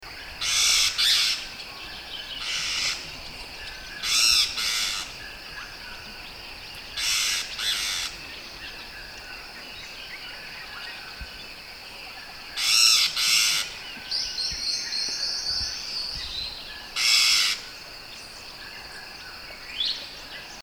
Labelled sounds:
Miombo Blue-eared Starling (Lamprotornis elisabeth)
- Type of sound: call
- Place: Malawi - Vwaza Marsh NP, north entrance, nr Rumphi, Northern Region, Malawi
- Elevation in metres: 1200
- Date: 2015-11-30 06:40